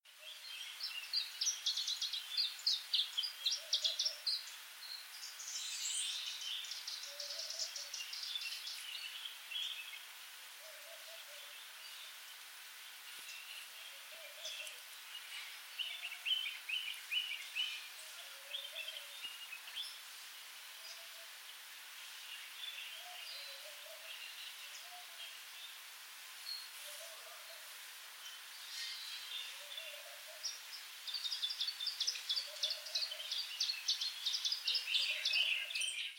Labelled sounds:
Iberian Chiffchaff (Phylloscopus ibericus)
- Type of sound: call, song
- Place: Bamako rive droite, Mali
- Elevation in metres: 320
- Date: 2016-01-15 08:00
- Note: Singing twice in this cut; few documented records of this species of which wintering grounds are poorly known. Presumably the same bird has been around for at least a week. Recorded in a noisy environment (suburban gardens). Same bird as XC299402